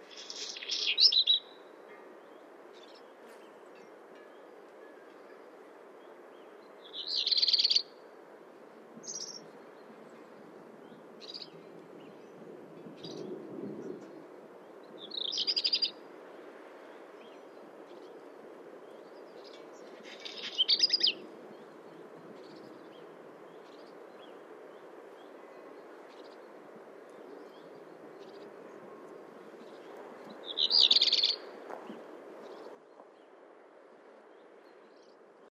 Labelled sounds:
Black Redstart (Phoenicurus ochruros)
- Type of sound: song